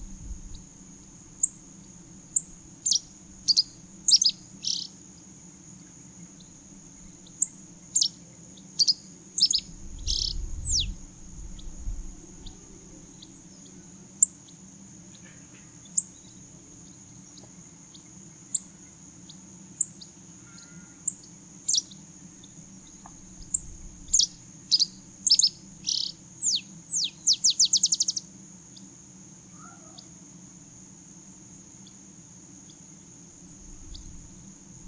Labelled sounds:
Botteri's Sparrow (Peucaea botterii)
- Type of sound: song